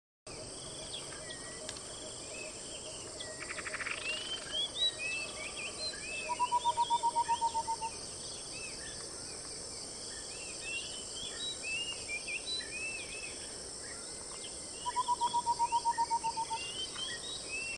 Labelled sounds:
Chestnut-winged Babbler (Cyanoderma erythropterum)
- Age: adult
- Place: Sungai Congkak, Selangor, Malaysia
- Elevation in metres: 150
- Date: 2021-03-04 08:30